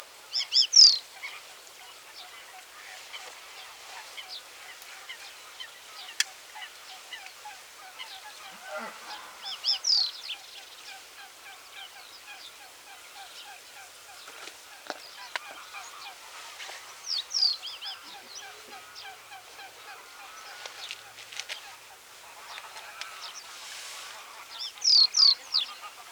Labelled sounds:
Common Reed Bunting (Emberiza schoeniclus)
- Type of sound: song
- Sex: male
- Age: adult
- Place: Wetteraukreis (near Reichelsheim (Wetterau)), Darmstadt, Hessen, Germany
- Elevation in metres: 120
- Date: 2021-03-24 11:15